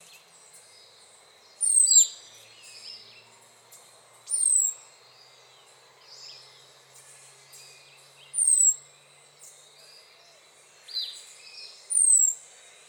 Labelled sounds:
Scaly-breasted Thrasher (Allenia fusca)
- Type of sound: call, song
- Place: Balata, Gros Islet, St Lucia
- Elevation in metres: 40
- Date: 2005-07-16 07:00